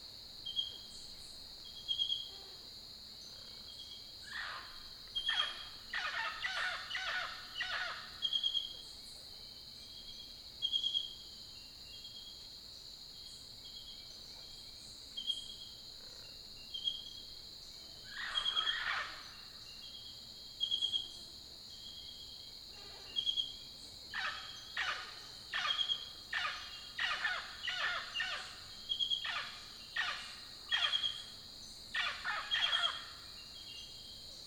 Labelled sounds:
Southern Mealy Amazon (Amazona farinosa)